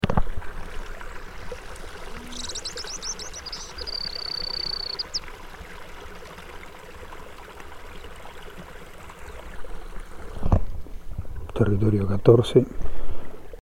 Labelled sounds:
Buff-winged Cinclodes (Cinclodes fuscus)
- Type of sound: remiges sound, display wing sound
- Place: Reserva 25 de Mayo (El Calafate), Santa Cruz, Argentina
- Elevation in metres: 800
- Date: 2016-12-11 00:00
- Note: López-Lanús (2019) Buff-winged Cinclodes. BLL493/06 (TDA,SI)